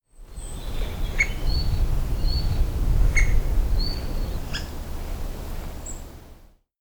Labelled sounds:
White-backed Woodpecker (Dendrocopos leucotos)
- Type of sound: call
- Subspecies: lilfordi
- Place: San Donato Val di Comino, Provincia di Frosinone, Abruzzo, Italy
- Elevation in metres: 1400
- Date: 2019-07-07 14:30